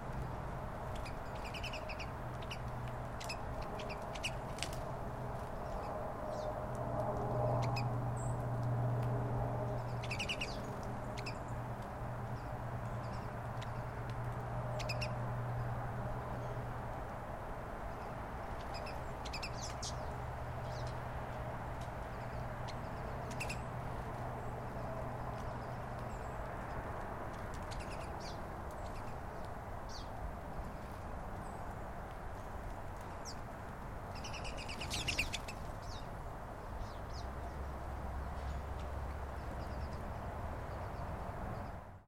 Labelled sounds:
Pine Siskin (Spinus pinus)